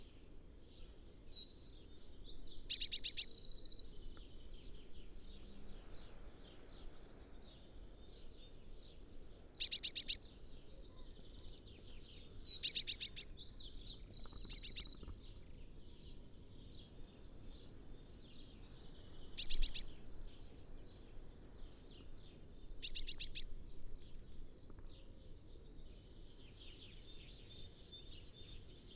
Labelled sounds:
Eurasian Blue Tit (Cyanistes caeruleus)
- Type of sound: call, song
- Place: Ryedale District (near Helperthorpe), North Yorkshire, England, United Kingdom
- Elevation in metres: 80
- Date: 2017-05-01 05:21